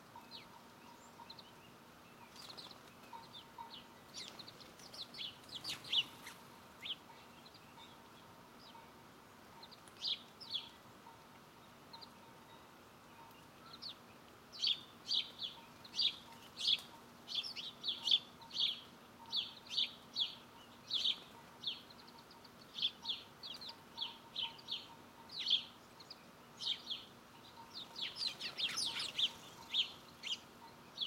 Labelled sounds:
House Sparrow (Passer domesticus)
- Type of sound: call, song, wing beat
- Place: Arbus, Pyrénées-Atlantiques, Nouvelle-Aquitaine, France
- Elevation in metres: 220
- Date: 2020-08-02 20:00